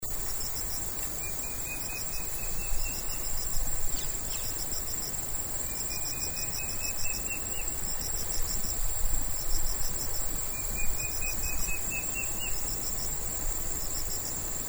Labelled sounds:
Moluccan Drongo-Cuckoo (Surniculus musschenbroeki)
- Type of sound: song
- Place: Foli, Halmahera, Indonesia
- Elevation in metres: 150
- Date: 2011-08-22 07:30